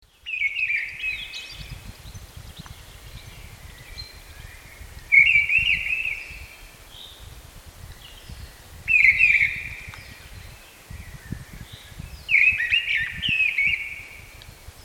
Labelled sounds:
Mistle Thrush (Turdus viscivorus)
- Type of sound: song
- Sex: male
- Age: adult
- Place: Planina Jezerca, Krvavec, Cerklje na Gorenjskem, Kranj, Slovenia
- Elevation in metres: 1600
- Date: 2021-05-09 08:30